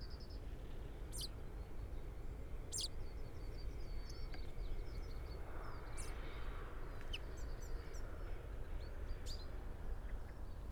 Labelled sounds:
Common Chaffinch (Fringilla coelebs)
- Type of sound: call
- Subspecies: coelebs
- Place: Ryedale District (near Helperthorpe), North Yorkshire, England, United Kingdom
- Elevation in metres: 80
- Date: 2022-03-09 07:51